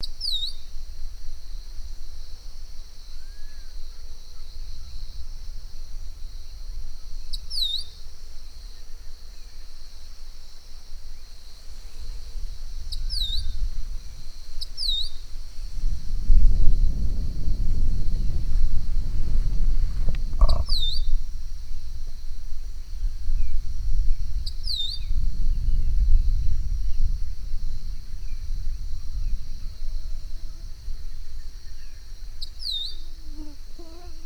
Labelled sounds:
Spot-tailed Nightjar (Hydropsalis maculicaudus)
- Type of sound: song
- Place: Estancia El Ciervo, Bolivia
- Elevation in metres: 160
- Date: 2015-09-16 05:50